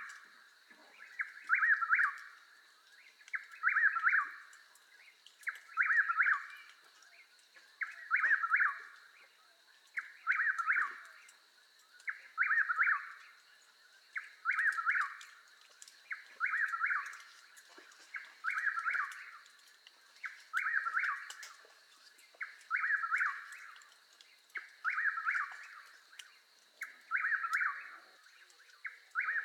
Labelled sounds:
Chuck-will's-widow (Antrostomus carolinensis)
- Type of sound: song